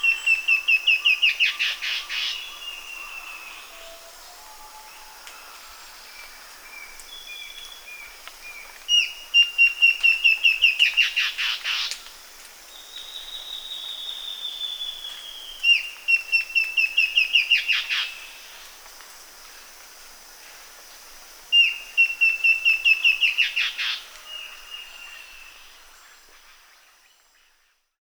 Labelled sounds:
Manicore Warbling Antbird (Hypocnemis rondoni)
- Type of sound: canto